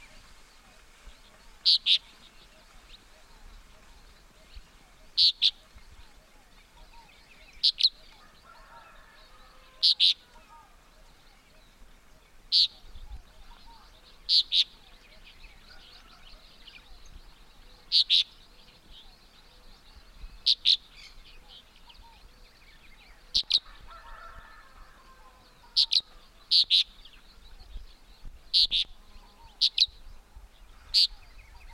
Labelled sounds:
Brown-chested Martin (Progne tapera)
- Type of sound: call
- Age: adult
- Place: Pompéu, Pompéu, Minas Gerais, Brazil
- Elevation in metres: 700
- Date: 2018-04-15 12:19